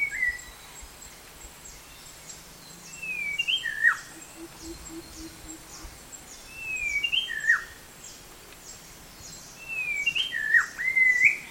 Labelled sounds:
White-vented Shama (Copsychus niger)